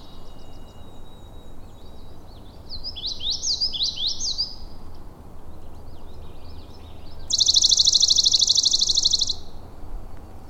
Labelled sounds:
Swamp Sparrow (Melospiza georgiana)
- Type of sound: song